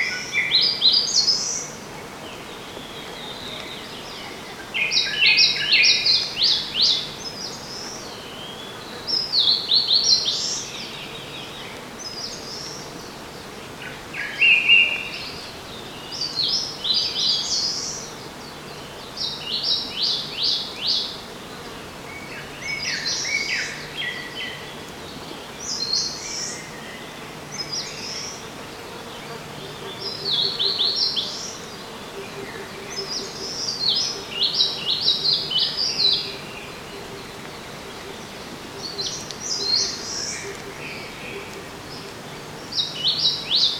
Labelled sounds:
Eastern Crowned Warbler (Phylloscopus coronatus)
- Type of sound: song